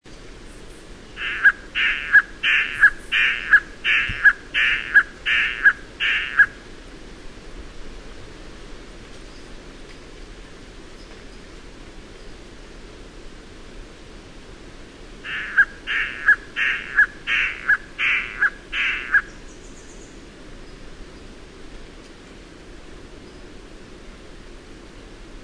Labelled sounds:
Grey Antbird (Cercomacra cinerascens)
- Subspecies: sclateri
- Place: Puerto Ocopa, Peru
- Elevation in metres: 370
- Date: 2007-06-06